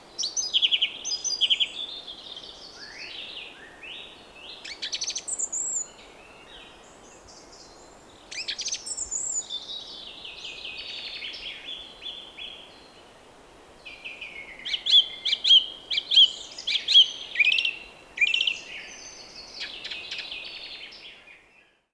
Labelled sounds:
Song Thrush (Turdus philomelos)
- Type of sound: song